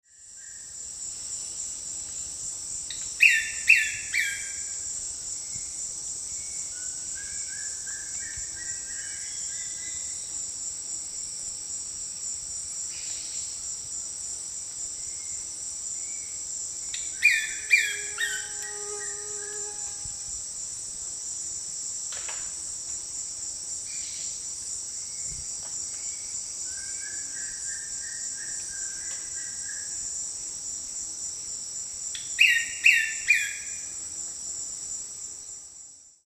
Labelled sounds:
Brownish Twistwing (Cnipodectes subbrunneus)
- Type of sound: call
- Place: Tupana lodge, Amazonas, Brazil
- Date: 2009-07-12 09:30